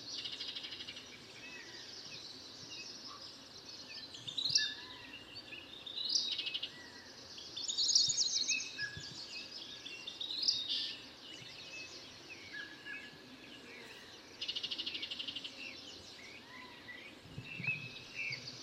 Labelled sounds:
Vermilion Flycatcher (Pyrocephalus obscurus)
- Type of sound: dawn song